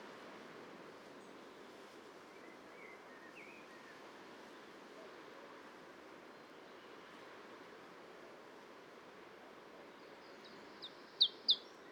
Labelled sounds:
Iberian Chiffchaff (Phylloscopus ibericus)
- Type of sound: song